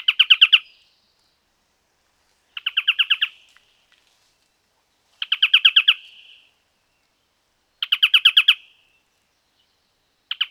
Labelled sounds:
Ochre-flanked Tapaculo (Eugralla paradoxa)
- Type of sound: song